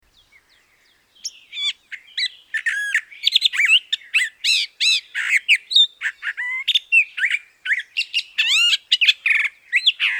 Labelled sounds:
Long-billed Thrasher (Toxostoma longirostre)
- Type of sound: song
- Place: Laguna Atascosa NWR, Cameron Co., Texas, United States
- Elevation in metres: 0
- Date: 2012-04-17 07:15
- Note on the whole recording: natural vocalization; song from a bird perched hidden near the top of a large bush in dense thorn forest